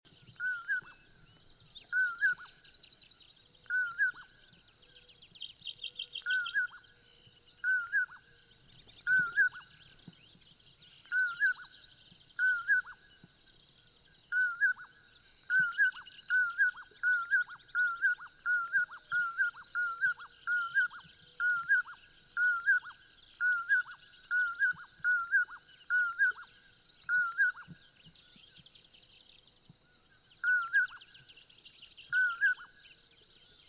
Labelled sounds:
Common Poorwill (Phalaenoptilus nuttallii)
- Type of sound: call, song
- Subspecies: adustus
- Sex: male, uncertain
- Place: Leslie Canyon National Wildlife Refuge, Cochise County, Arizona, United States
- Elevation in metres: 1400
- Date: 2021-08-30 05:13
- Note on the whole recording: one accelerating series from 0:14; seen only as naked eye in flight; others in the background, the primary bird also moving around; interval shortened at 2:33 from 5:16 a.m., multiple birds (up to three audible at the time); interval shortened at 5:25 from 5:20 a.m., including one bird in flight giving cluck calls four times after 5:31, calls I don't hear often, seen in flight as it was making them (? grip call of Pieplow); and at 6:21 from 5:21 a.m